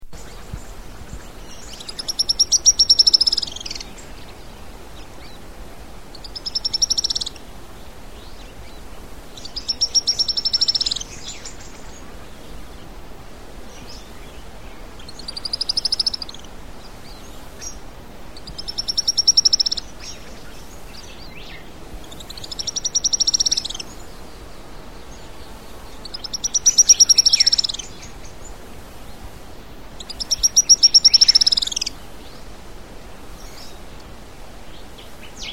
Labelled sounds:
Bolivian Spinetail (Cranioleuca henricae)
- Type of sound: Short songs
- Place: Along road down to the Río Khatu; near Inquisivi, La Paz, Bolivia
- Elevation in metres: 2050
- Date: 1994-01-29 9:00